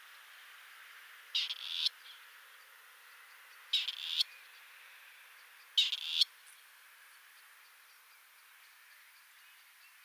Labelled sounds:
Grey Partridge (Perdix perdix)
- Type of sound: song